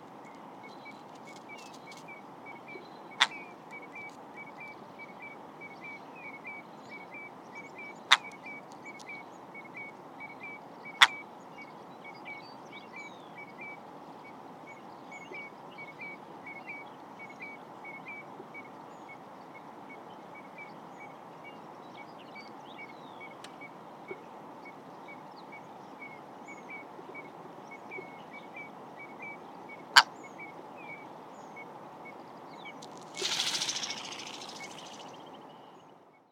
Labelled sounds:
Willow Ptarmigan (Lagopus lagopus)
- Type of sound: song